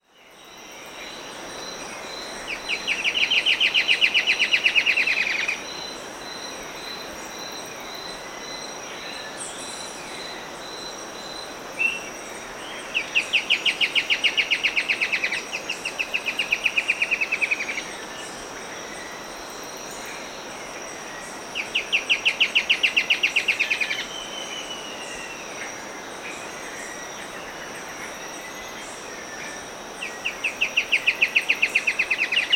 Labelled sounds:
Moustached Antwren (Myrmotherula ignota)
- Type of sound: song
- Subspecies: obscura
- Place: Arutam community, Ecuador
- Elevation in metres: 950
- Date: 2015-02-13 07:00